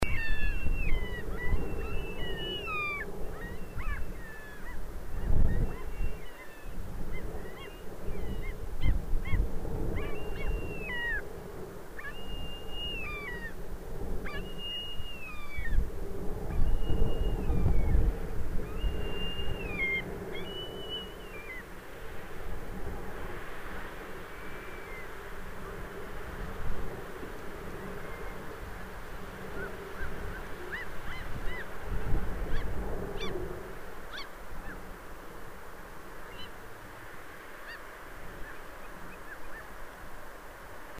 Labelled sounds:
Common Gull (Larus canus)
- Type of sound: call, call on white-tailed eagle
- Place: North East Latvia raised bog, Estonia
- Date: 2010-04-27 12:00